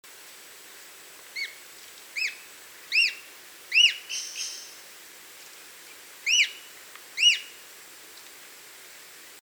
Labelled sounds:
Paradise Jacamar (Galbula dea)
- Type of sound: song
- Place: Pousada Thaimaçu. Rio São Benedito, Brazil
- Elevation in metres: 170
- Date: 2003-04-10 09:29